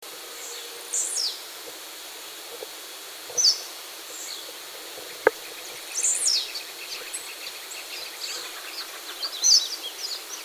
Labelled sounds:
Blue-black Grassquit (Volatinia jacarina)
- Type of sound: song
- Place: Taquara - Belmonte, Bahia, Brazil
- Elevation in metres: 220
- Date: 2016-08-31 07:00